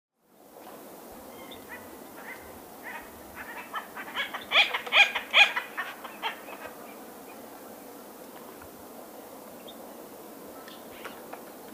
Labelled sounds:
Acorn Woodpecker (Melanerpes formicivorus)
- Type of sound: call
- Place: Pine Creek Rd off Sunrise Hwy, Cleveland National Forest. San Diego Co, California, United States
- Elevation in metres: 1600
- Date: 2012-10-30 10:01